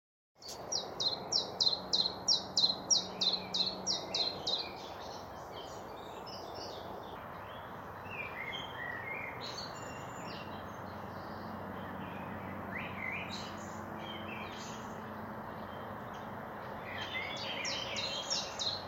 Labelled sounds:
Common Chiffchaff (Phylloscopus collybita)
- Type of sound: song
- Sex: male
- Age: adult
- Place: Solna, Solna Municipality, Stockholm County, Sweden
- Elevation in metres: 30
- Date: 2022-05-26 16:00